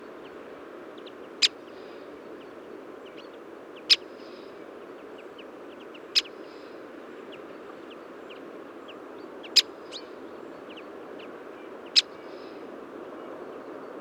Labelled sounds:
Great Spotted Woodpecker (Dendrocopos major)
- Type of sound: call
- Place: Pape, Rucavas pagasts, Latvia
- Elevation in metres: 0
- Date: 2005-10-19 10:52